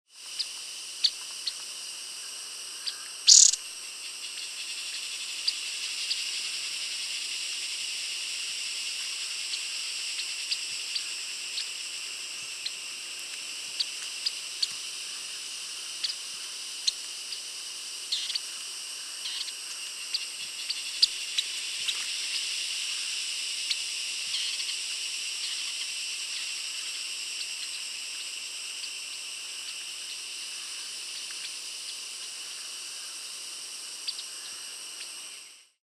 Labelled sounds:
Grey-throated Babbler (Stachyris nigriceps)
- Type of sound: call
- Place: Mount Kinabalu lower slopes, Mempening trail, Sabah, Borneo, Malaysia
- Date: 2017-02-04 11:00